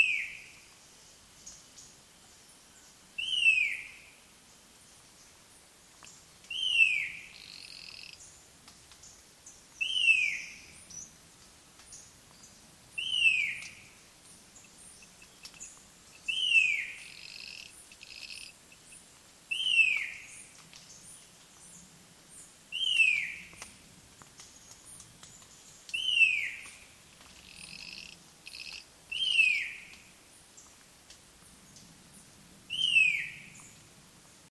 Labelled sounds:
Ocellated Tapaculo (Acropternis orthonyx)
- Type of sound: song